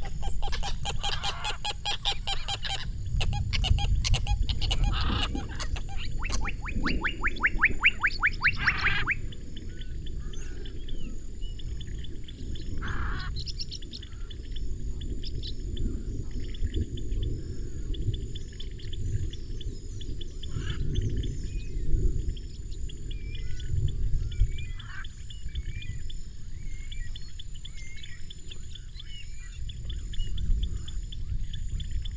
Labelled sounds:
Black-capped Donacobius (Donacobius atricapilla)